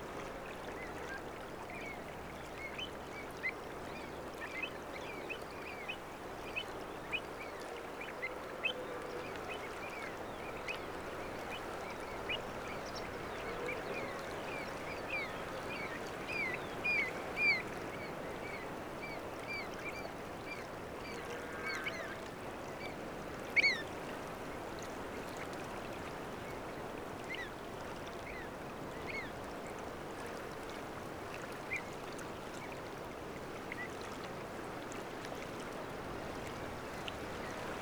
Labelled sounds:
Pied Avocet (Recurvirostra avosetta)
- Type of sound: call